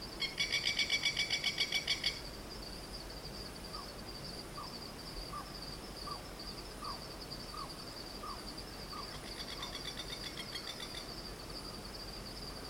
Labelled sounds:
Masked Lapwing (Vanellus miles)
- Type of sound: alarm call